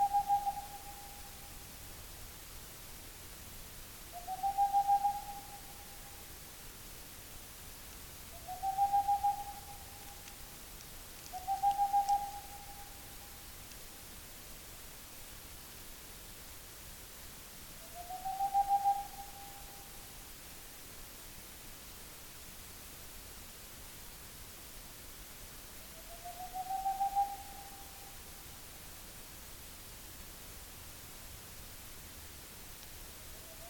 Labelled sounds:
Boreal Owl (Aegolius funereus)
- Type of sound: song